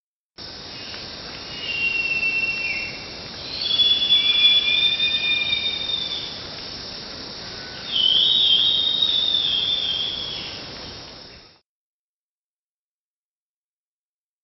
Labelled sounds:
Great Black Hawk (Buteogallus urubitinga)
- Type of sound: call
- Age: juvenile
- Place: BDFFP, Amazonas state, Brazil
- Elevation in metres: 110